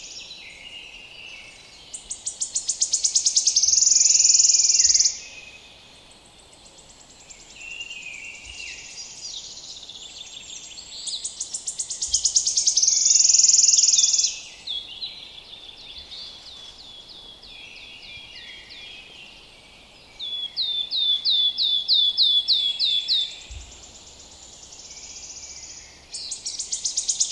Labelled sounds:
Wood Warbler (Phylloscopus sibilatrix)
- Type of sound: song